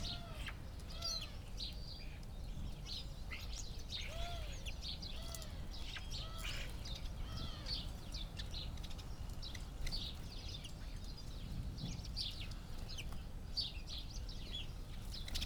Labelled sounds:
Common Starling (Sturnus vulgaris)
- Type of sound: call